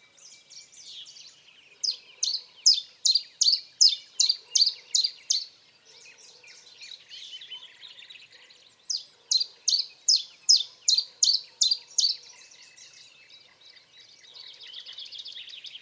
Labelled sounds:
Common Chiffchaff (Phylloscopus collybita)
- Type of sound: song